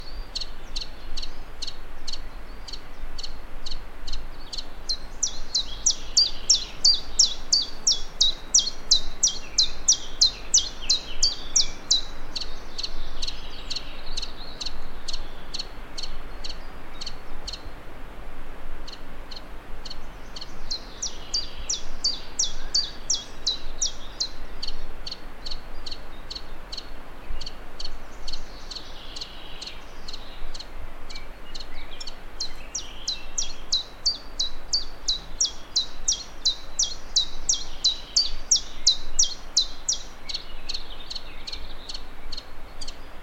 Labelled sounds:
Common Chiffchaff (Phylloscopus collybita)
- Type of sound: song
- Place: Gmina Szczawnica (near Jaworki), nowotarski, małopolskie, Poland
- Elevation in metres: 750
- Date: 2018-05-22 15:30
- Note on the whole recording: on the top of spruce